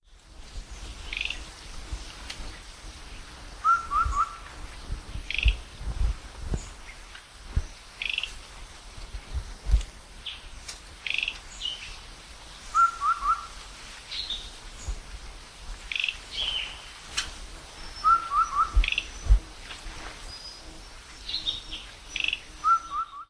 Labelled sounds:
Slaty-backed Flycatcher (Ficedula erithacus)
- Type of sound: call
- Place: Kanpetlet, Mindat, Chin, Myanmar
- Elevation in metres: 600
- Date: 2012-12-08 04:00